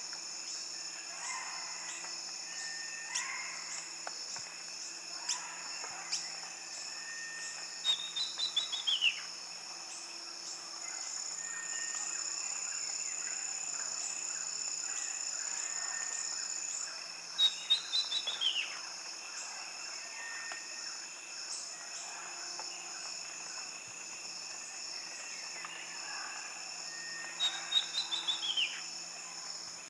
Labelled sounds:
Southern Chestnut-tailed Antbird (Sciaphylax hemimelaena)